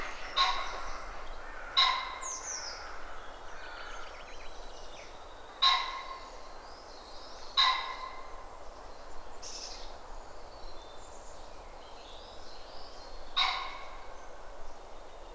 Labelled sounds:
Common Pheasant (Phasianus colchicus)
- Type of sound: call
- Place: Northaw, Herts, United Kingdom
- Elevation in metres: 120
- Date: 2024-03-16 08:46